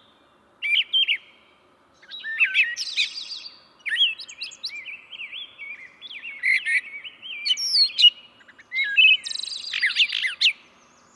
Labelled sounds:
Brown Thrasher (Toxostoma rufum)